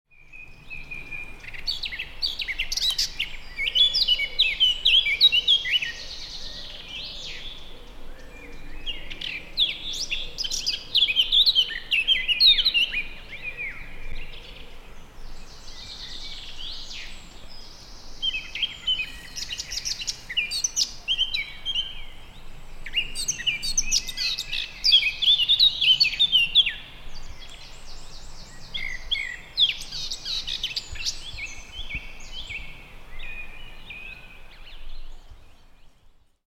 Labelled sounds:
Eurasian Blackcap (Sylvia atricapilla)
- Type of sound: song
- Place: Margencel, Jouvernex (Haute-Savoie), France
- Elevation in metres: 460
- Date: 2013-04-21